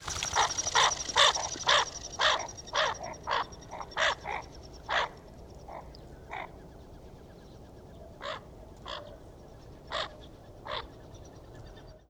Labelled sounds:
Common Goldeneye (Bucephala clangula)
- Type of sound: call, flight call
- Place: Ultervik, Umeå Municipality, Västerbottens län, Sweden
- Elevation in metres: 0
- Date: 2019-10-28 09:00